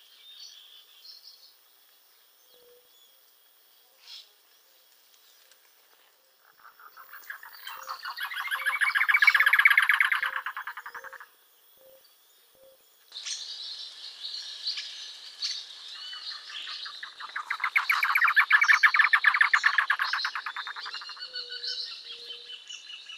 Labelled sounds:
Chotoy Spinetail (Schoeniophylax phryganophilus)